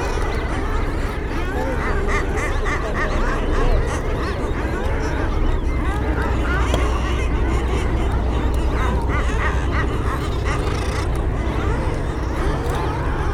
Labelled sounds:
Common Murre (Uria aalge)